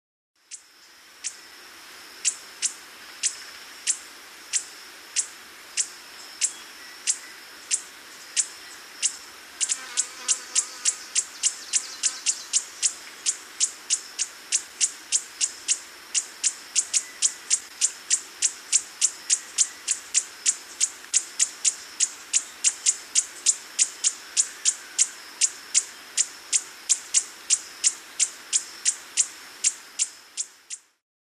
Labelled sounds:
Hoary Puffleg (Haplophaedia lugens)
- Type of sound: call, calls
- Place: Carchi: SE of Maldonado, Ecuador
- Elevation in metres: 2090
- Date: 2002-02-20 08:10